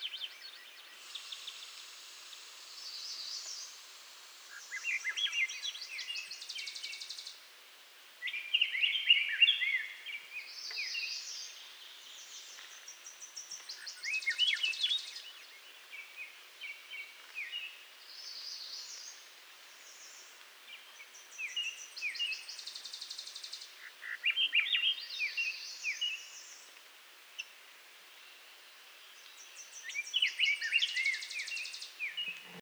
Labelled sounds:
Rose-breasted Grosbeak (Pheucticus ludovicianus)
- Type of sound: song